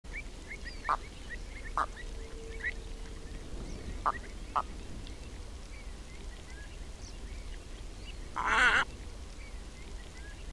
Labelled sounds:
Little Egret (Egretta garzetta)
- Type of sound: call
- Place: salinas de bonanza, sanlúcar de barrameda, cádiz, andalucía, Spain
- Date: 2016-06-18